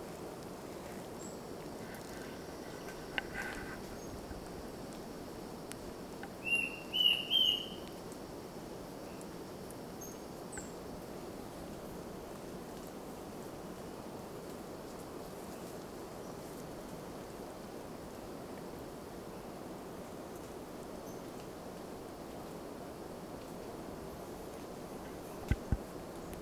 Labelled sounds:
Cundinamarca Antpitta (Grallaria kaestneri)
- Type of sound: song